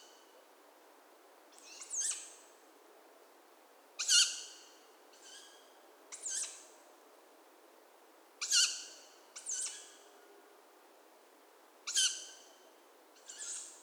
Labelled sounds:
Tawny Owl (Strix aluco)
- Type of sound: begging call